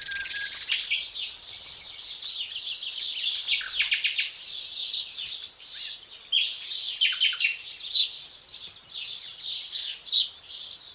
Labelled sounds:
House Sparrow (Passer domesticus)